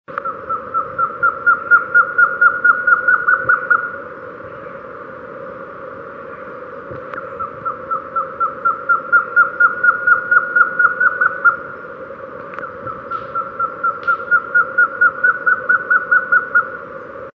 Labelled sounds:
Surucua Trogon (Trogon surrucura)
- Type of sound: song
- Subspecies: aurantius
- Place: Taquara City Park - Duque de Caxias - RJ, Brazil
- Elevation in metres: 300
- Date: 2005-06-26 10:30